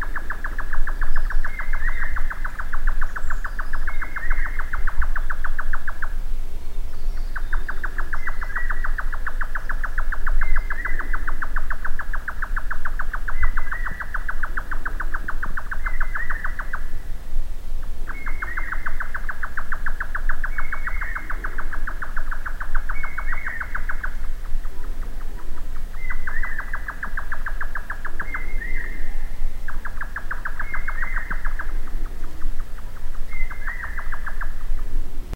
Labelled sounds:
Grey Nightjar (Caprimulgus jotaka)
- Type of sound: song